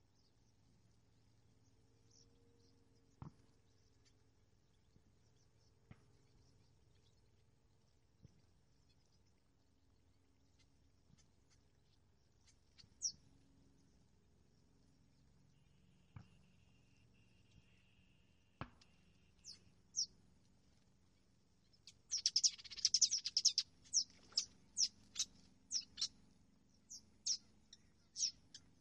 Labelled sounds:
Black-headed Weaver (Ploceus melanocephalus)